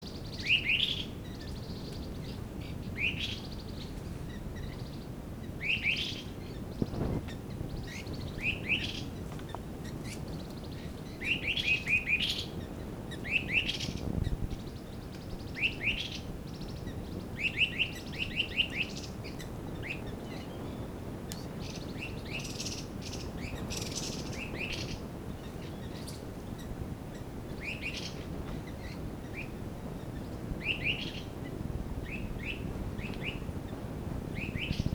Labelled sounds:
Huet's Fulvetta (Alcippe hueti)
- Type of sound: call
- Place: Sanqing Shan, Jiangxi, China
- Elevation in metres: 650
- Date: 2010-10-02 12:30
- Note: Based on range, this would appear to be hueti